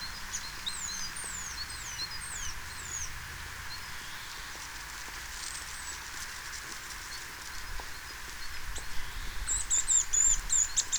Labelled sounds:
Eurasian Nuthatch (Sitta europaea)
- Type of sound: song